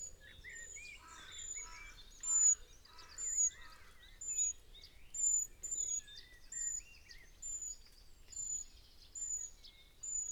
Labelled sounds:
Eurasian Treecreeper (Certhia familiaris)
- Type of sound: call
- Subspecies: britannica
- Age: juvenile
- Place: Ryedale District (near West Lutton), North Yorkshire, England, United Kingdom
- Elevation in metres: 100
- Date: 2021-07-04 07:33